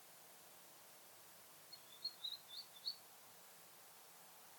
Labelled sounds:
Green Sandpiper (Tringa ochropus)
- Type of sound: nocturnal flight call
- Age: adult
- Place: Berlin, Berlin, Germany
- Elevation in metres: 50
- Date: 2021-04-19 23:00
- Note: Green Sandpiper